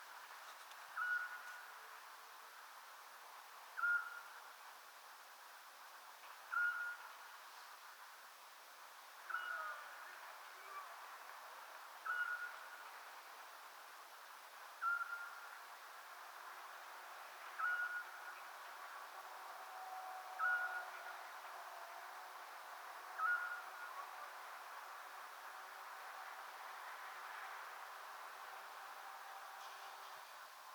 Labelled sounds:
Eurasian Scops Owl (Otus scops)
- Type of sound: song
- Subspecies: scops
- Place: Dumlupınar Mahallesi, Nilüfer, Bursa, Turkey
- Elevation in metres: 160
- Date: 2016-04-07 22:00
- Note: Recorded using Nokia Lumia 635 with Audio Recorder HiFi app; edited with Audacity: high-pass filter and volume amplification Heard this scops owl calling from a nearby apartment building. Too dark to see, and rather difficult to pinpoint its exact location because of the owl throwing its voice and echoes from the buildings